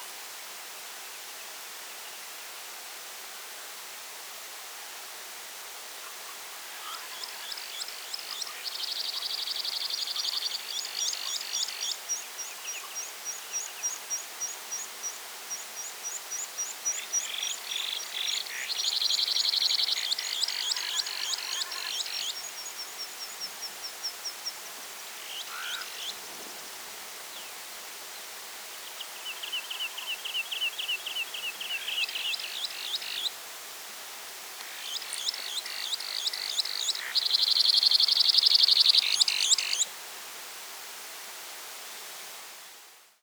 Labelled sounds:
Broad-billed Sandpiper (Calidris falcinellus)